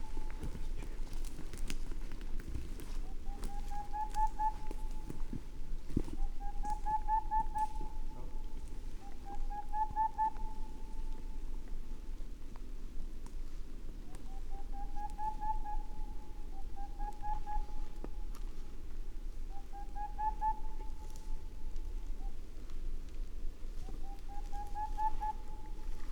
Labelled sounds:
Boreal Owl (Aegolius funereus)
- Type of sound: call